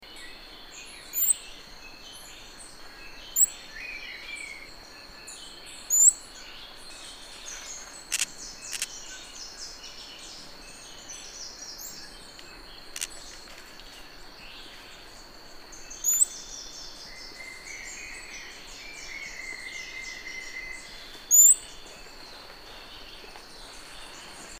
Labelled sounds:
Black-chested Fruiteater (Pipreola lubomirskii)
- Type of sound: call
- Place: Santa Cecilia track, above Paquisha, Zamora-Chinchipe, Ecuador
- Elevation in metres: 1750
- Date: 2012-04-06 08:00
- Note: response to playback from a pair of birds, both of which were perched near the top of a 5m high tree in dense forest. The male was giving the high-pitched whistled calls, while the female was giving the harsh calls at 8s, 8.5s, and 13s